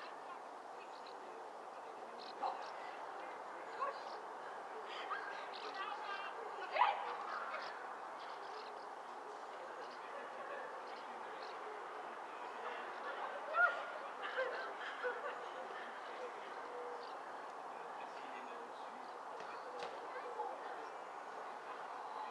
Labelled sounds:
Common House Martin (Delichon urbicum)
- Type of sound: flight call